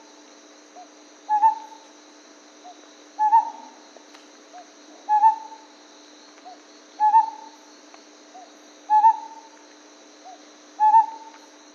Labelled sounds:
Ryukyu Scops Owl (Otus elegans)
- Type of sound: song